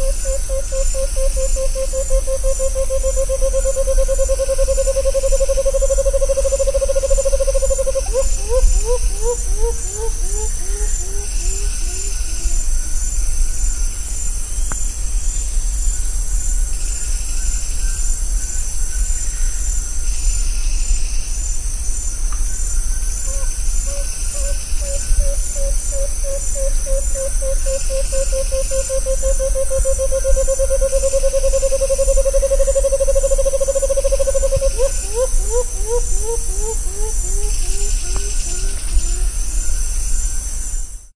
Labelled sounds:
Striated Antthrush (Chamaeza nobilis)
- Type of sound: song